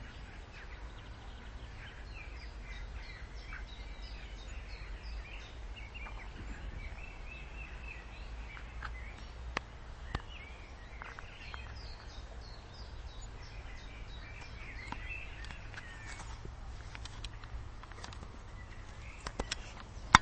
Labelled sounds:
Common Chiffchaff (Phylloscopus collybita)
- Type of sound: song
- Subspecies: collybita
- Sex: male
- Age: adult
- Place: Gmina Kęty (near Kęty), Powiat oświęcimski, Małopolskie, Poland
- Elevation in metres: 280
- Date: 2021-05-28 12:45